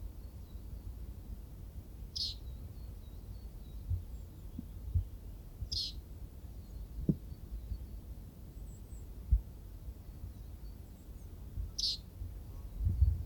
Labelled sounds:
Yellowhammer (Emberiza citrinella)
- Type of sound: call
- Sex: male
- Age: adult
- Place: Wadden Sea National Park (near Rømø), Tønder Municipality, Region of Southern Denmark, Denmark
- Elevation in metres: 0
- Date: 2021-07-13 07:00